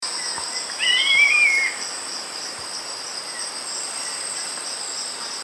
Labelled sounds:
Honeyguide Greenbul (Baeopogon indicator)
- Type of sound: call
- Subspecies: leucurus
- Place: Kakum NP (walkway), Ghana
- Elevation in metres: 220
- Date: 2016-04-07